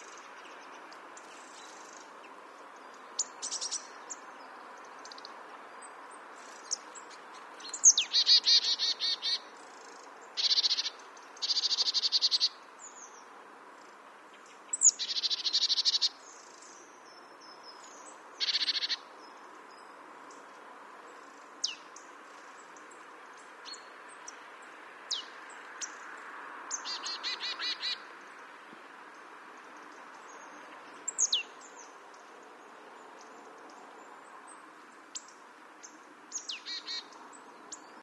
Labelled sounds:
Marsh Tit (Poecile palustris)
- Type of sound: call